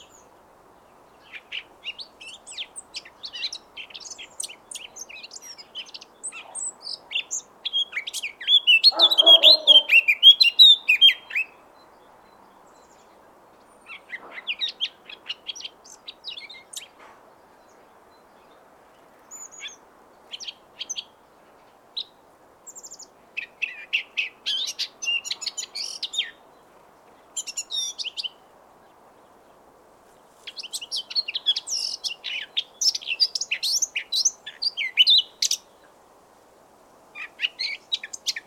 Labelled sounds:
Eurasian Blackcap (Sylvia atricapilla)
- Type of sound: song